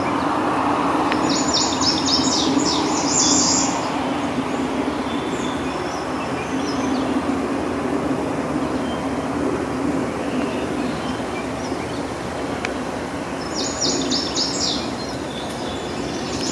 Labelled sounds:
American Goldfinch (Spinus tristis)
- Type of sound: song
- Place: UW-Lakeshore Nature Preserve - Bill's Woods, United States
- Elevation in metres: 260
- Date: 2020-06-25 11:30
- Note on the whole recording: Unobserved, coming from tops of deciduous trees. Bird moving along the perimeter of a specific area. Previously identified as possible Indigo Bunting. American Goldfinch observed singing the same song in the same location on 6/26/20